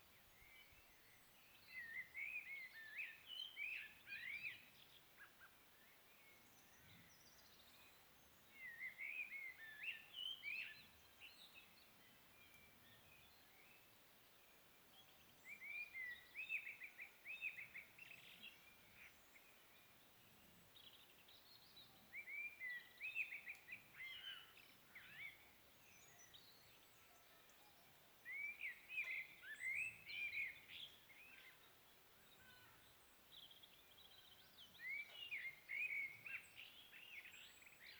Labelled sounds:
Common Blackbird (Turdus merula)